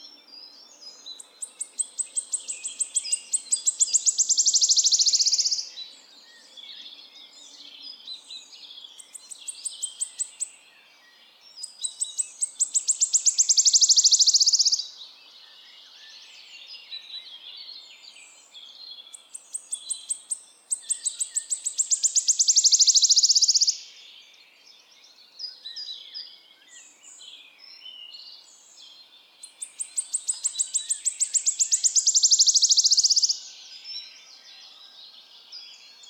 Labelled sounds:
Wood Warbler (Phylloscopus sibilatrix)
- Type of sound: song
- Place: Essen, Antwerpen, Vlaanderen, Belgium
- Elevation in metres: 40
- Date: 2020-05-03 00:00